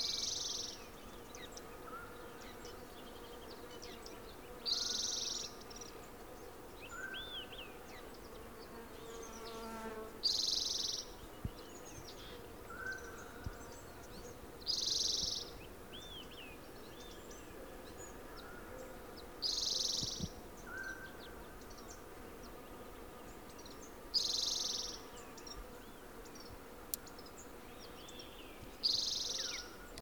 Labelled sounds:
Spotted Towhee (Pipilo maculatus)
- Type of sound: song